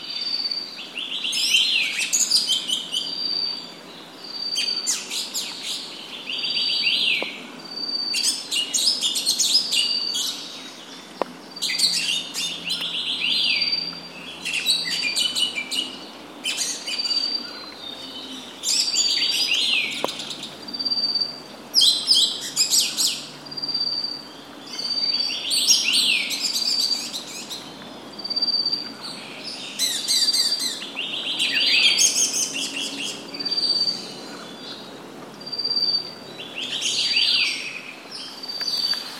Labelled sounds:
Taiwan Thrush (Turdus niveiceps)
- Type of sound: song
- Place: Renai Township, Nantou County, Taiwan
- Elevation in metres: 2200
- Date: 2014-06-28 09:00